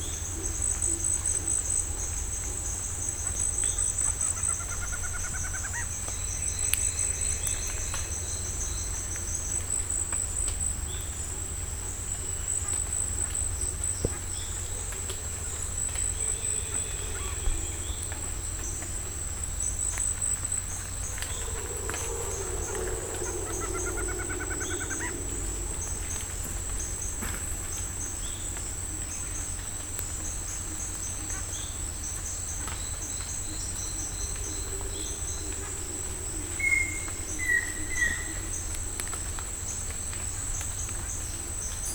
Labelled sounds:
Black-crowned Antshrike (Thamnophilus atrinucha)